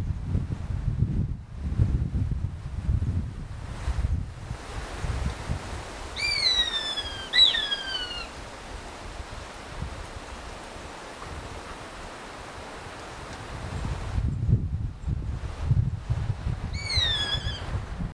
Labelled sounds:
Grey Hawk (Buteo plagiatus)
- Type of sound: alarm call